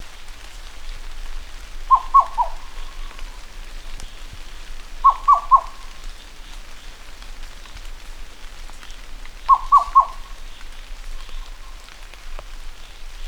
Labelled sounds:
Madagascar Cuckoo (Cuculus rochii)
- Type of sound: song
- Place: Bemanevika, Bealanana District, Mahajanga Province, Madagascar
- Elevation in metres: 1600
- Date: 2020-12-01 07:15